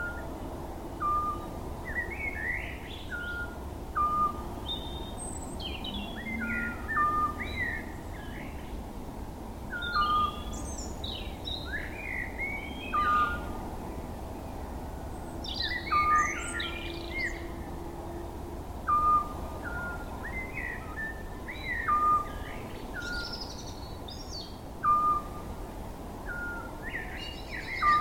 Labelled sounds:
Eurasian Scops Owl (Otus scops)
- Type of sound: song